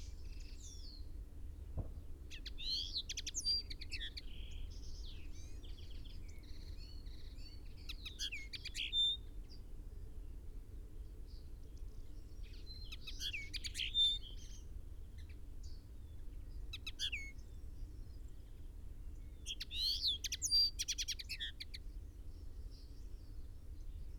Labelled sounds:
Common Linnet (Linaria cannabina)